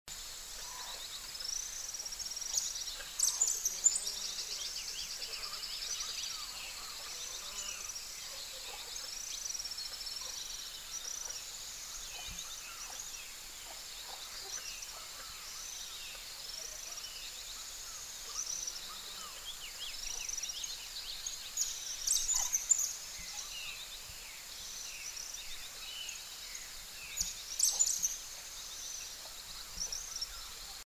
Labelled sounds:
Cattle Tyrant (Machetornis rixosa)
- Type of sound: song
- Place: Fazenda Santa Rita, Parque Nacional da Serra do Itajaí, Indaial, Santa Catarina, Brazil
- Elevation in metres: 740
- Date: 2009-10-21